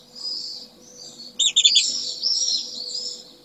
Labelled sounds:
Pallid Swift (Apus pallidus)
- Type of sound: call
- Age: adult
- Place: Campiña de Jerez (near Jerez de la Frontera), Cádiz, Andalucía, Spain
- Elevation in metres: 20
- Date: 2022-05-28 07:00
- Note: Adults making duets from the nest. At times, this other call was uttered